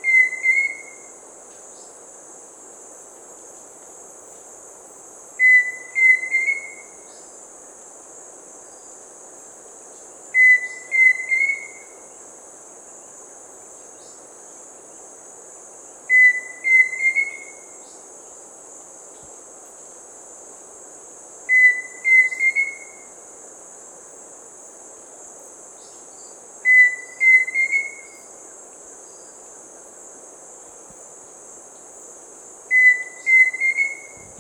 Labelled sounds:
Pheasant Cuckoo (Dromococcyx phasianellus)
- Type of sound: song